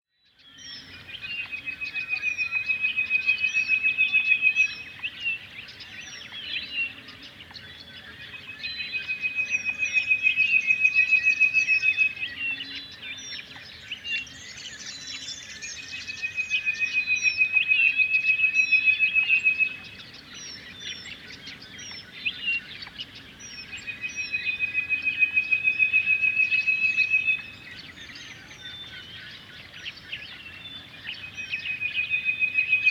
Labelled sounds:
Chestnut Quail-thrush (Cinclosoma castanotum)
- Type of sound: song
- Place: Nombinnie Nature Reserve, New South Wales, Australia
- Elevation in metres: 160
- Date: 2021-10-08 06:30